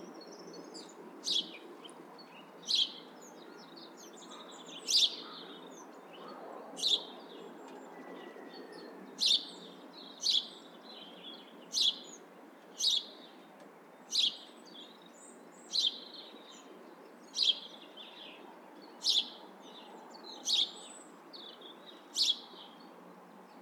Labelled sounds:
House Sparrow (Passer domesticus)
- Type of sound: call